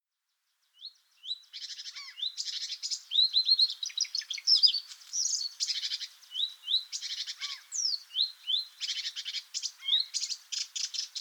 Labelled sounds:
Bluethroat (Luscinia svecica)
- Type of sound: song
- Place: Træna, Nordland, Norway
- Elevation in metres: 0
- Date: 2015-05-25 07:30